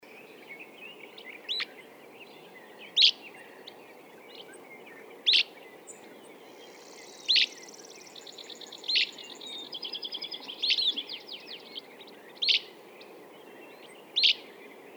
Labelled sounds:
American Grey Flycatcher (Empidonax wrightii)
- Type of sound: call, song
- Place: FR74 4 crnrs, Elko County, Nevada, United States
- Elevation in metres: 1900
- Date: 2019-06-11 05:15
- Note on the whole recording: includes series of 'pitt-it' calls